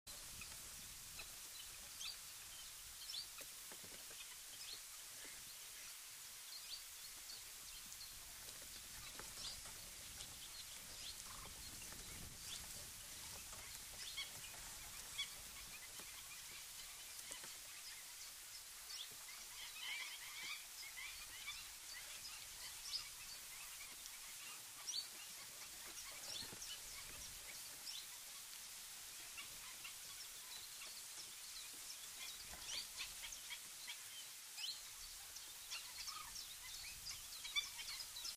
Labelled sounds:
Common Chiffchaff (Phylloscopus collybita)
- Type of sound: call
- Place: brazo del este, sevilla, andalucía, Spain
- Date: 2016-01-22